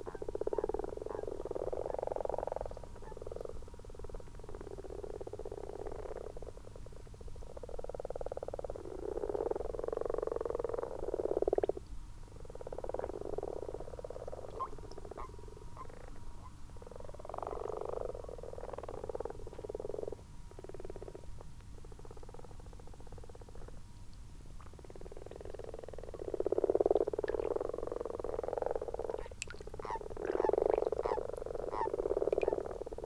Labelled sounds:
Common Frog (Rana temporaria)
- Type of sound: advertisement call